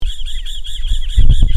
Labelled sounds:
Golden-olive Woodpecker (Colaptes rubiginosus)
- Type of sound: song
- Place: Andes, Heliconia, Antioquia, Colombia
- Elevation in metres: 1900
- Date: 2017-07-02 06:00
- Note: One male seen on a exposed branch in a tree near the trail to the forest. He made several recurrent calls, being this one the first of the sequence. Recording distance was 5 meters